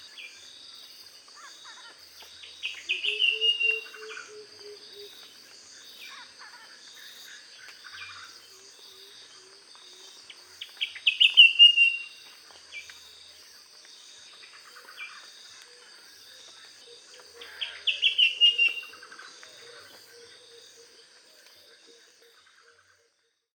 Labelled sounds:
Puvel's Illadopsis (Illadopsis puveli)
- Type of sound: song